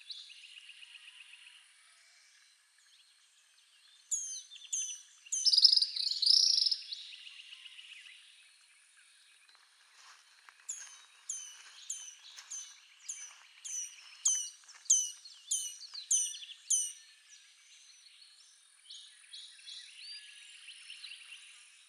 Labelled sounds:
Violet-crowned Hummingbird (Leucolia violiceps)
- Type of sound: song